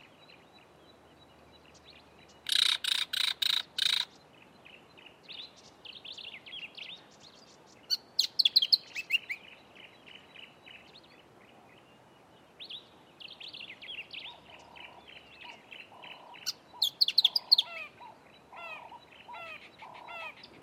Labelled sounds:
Chestnut-vented Warbler (Curruca subcoerulea)